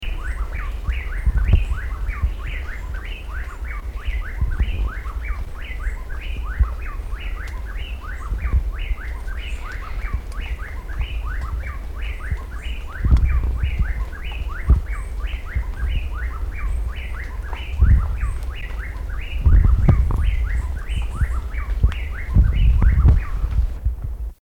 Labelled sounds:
Plain-tailed Wren (Pheugopedius euophrys)
- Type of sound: song
- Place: Reserva Tapichalaca, Valladolid, Zamora-Chinchipe, Ecuador
- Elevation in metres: 2500
- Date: 2005-04-06 10:00